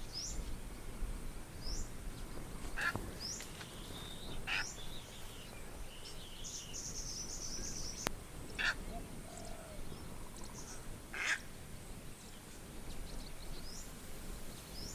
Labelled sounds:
Little Egret (Egretta garzetta)